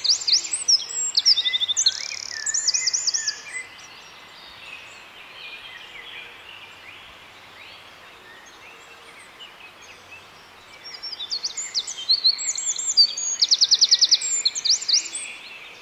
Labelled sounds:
Eurasian Wren (Troglodytes troglodytes)
- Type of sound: song